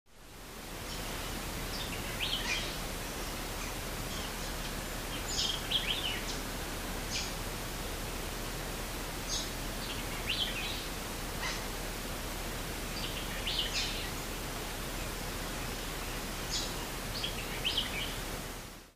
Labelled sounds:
White-eyed Vireo (Vireo griseus)
- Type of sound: song
- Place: Lamanai Outpost Lodge, Belize
- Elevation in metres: 20
- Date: 2011-04-01